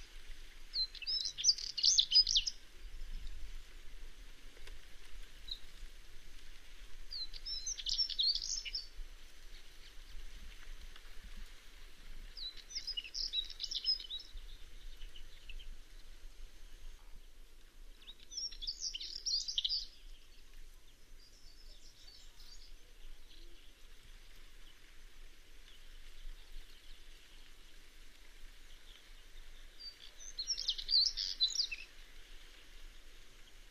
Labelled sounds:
Madagascar Stonechat (Saxicola sibilla)
- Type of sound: song